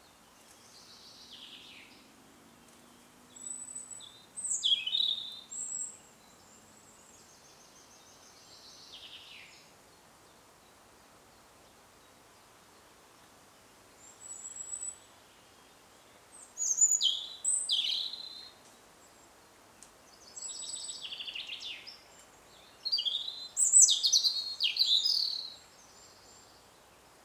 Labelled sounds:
European Robin (Erithacus rubecula)
- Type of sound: song